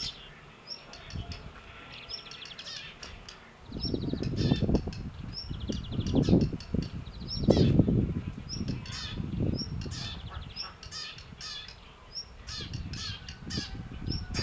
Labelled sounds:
Black Redstart (Phoenicurus ochruros)
- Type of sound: call